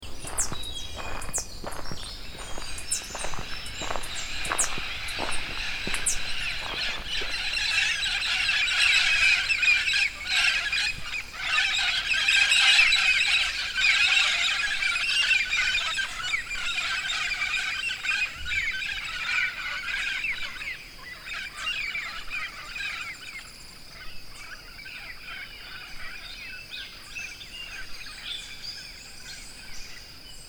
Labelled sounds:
Tucuman Amazon (Amazona tucumana)
- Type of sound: call
- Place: Alto del Monolito, PN Calilegua, Jujuy, Argentina
- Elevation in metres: 1900
- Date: 2013-01-25 11:00